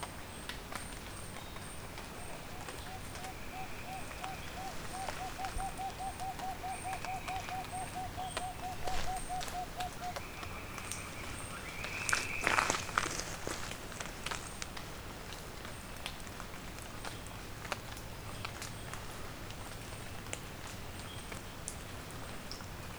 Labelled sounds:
Rufescent Screech Owl (Megascops ingens)
- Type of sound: song
- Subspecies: colombianus
- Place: Mindo (near Rancho del Medio), Cantón San Miguel de Los Bancos, Pichincha, Ecuador
- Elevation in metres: 1700
- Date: 2023-02-10 05:00